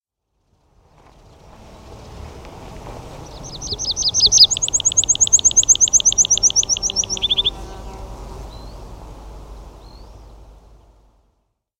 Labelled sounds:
Tree Pipit (Anthus trivialis)
- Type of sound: song
- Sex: male
- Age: adult
- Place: Collio, Provincia di Brescia, Lombardia, Italy
- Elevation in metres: 1800
- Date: 2021-06-13 15:03
- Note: Song flight